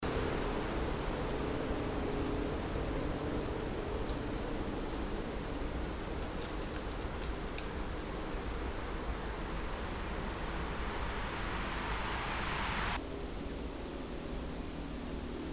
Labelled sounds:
Hooded Warbler (Setophaga citrina)
- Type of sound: call
- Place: Cherohala Skyway, Grassy Gap, Cherokee National Forest, Tennessee, United States
- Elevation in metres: 1100
- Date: 2010-08-08